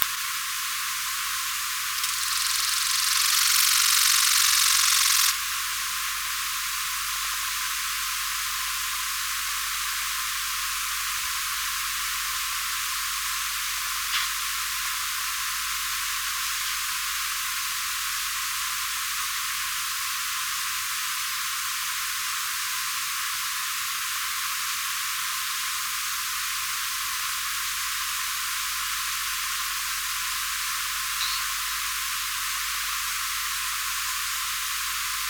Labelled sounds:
Lesser Predatory Bush-cricket (Saga campbelli)
- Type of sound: calling song
- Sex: male
- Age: adult
- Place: Thessaloniki, Umg. Thessaloniki, Greece
- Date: 1987-08-14
- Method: studio recording
- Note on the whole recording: Filename: saca8705.wav; tape no.: U42/85r; drei Verse in natuerlichem Abstand